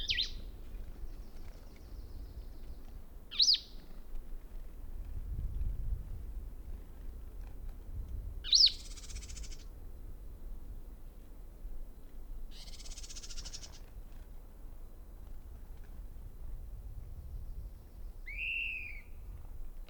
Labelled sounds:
Plumbeous Vireo (Vireo plumbeus)
- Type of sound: song